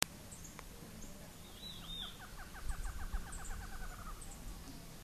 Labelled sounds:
Bar-crested Antshrike (Thamnophilus multistriatus)
- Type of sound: Song
- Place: Galan, Santander, Yariguies, 06º38’N, 73º19’W, Colombia
- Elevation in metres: 1250